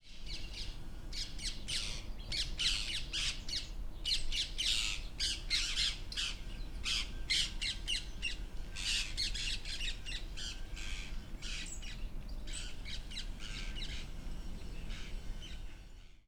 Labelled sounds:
Rose-ringed Parakeet (Psittacula krameri)
- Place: Arrondissement de Montpellier (near Fabrègues), Hérault, Occitanie, France
- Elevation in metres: 40
- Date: 2023-12-29 10:00